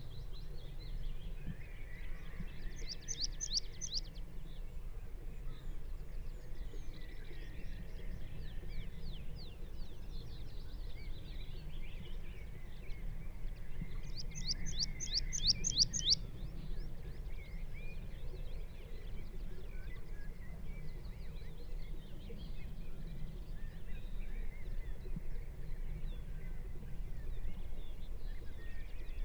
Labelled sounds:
Meadow Pipit (Anthus pratensis)
- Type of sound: song
- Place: Arrondissement de Verviers (near Waimes), Liège, Région Wallonne, Belgium
- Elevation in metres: 500
- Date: 2023-05-16 09:30